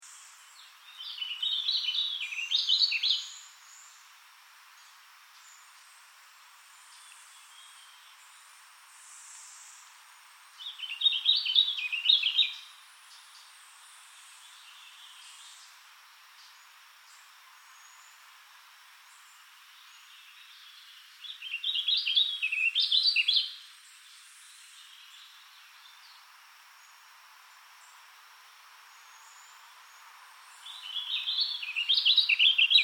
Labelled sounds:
Brown-capped Vireo (Vireo leucophrys)
- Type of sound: song
- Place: Ciudad de Cuetzalan, Puebla, Mexico
- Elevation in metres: 1000
- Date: 2013-08-18 07:00
- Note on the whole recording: in the rain forest